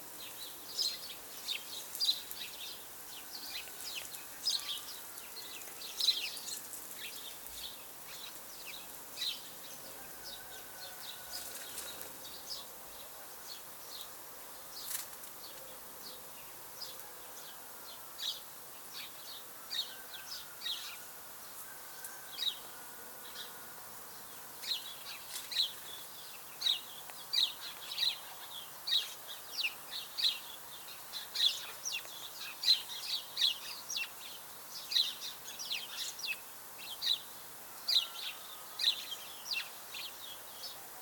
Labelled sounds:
House Sparrow (Passer domesticus)
- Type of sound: call
- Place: Briteiros (Santo Estêvão), Guimarães, Braga, Portugal
- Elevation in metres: 130
- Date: 2022-02-10 12:36